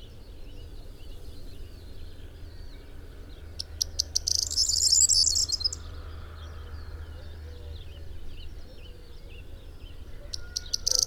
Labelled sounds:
Corn Bunting (Emberiza calandra)
- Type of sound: song